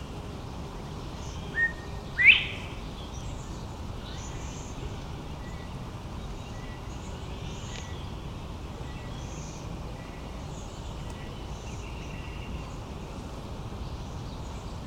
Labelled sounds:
Northern Bobwhite (Colinus virginianus)
- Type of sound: song